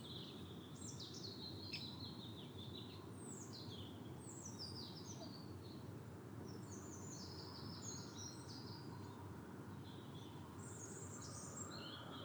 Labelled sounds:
Eurasian Blue Tit (Cyanistes caeruleus)
- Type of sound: call